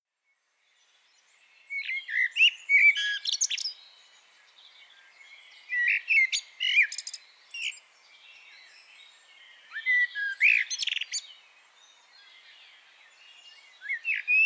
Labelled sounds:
Common Blackbird (Turdus merula)
- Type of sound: song
- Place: Essen-Werden, Ruhrgebiet, Nordrhein-Westfalen, Germany
- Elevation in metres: 90
- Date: 2018-03-24 04:49